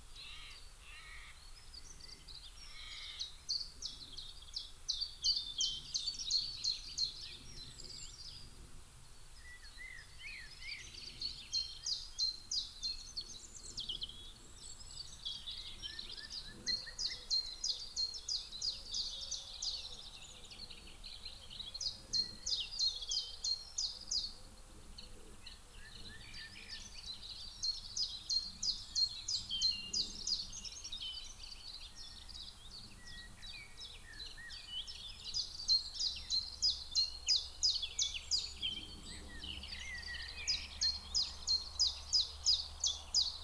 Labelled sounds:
Common Chiffchaff (Phylloscopus collybita)
- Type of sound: song